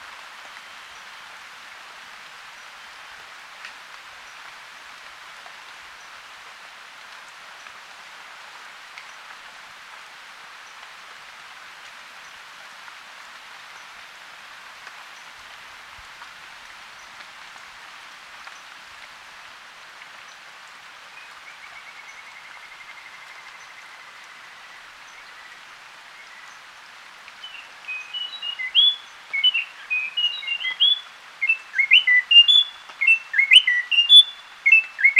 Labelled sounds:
Munchique Wood Wren (Henicorhina negreti)
- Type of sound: song